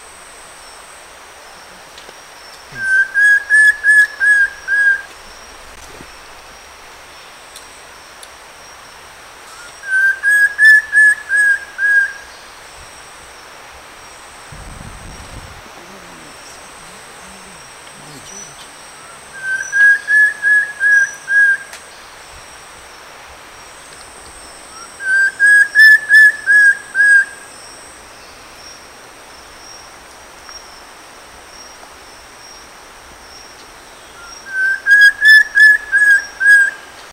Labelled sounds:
Streak-chested Antpitta (Hylopezus perspicillatus)
- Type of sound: song